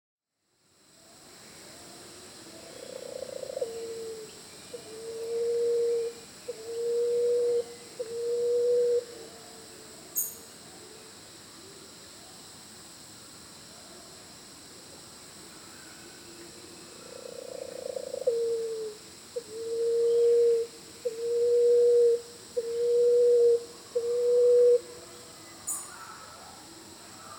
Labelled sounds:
Pacific Emerald Dove (Chalcophaps longirostris)
- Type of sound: song
- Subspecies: rogersi
- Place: Wooroonooran, Tablelands Regional, Queensland, Australia
- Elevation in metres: 700
- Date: 2020-01-18 08:00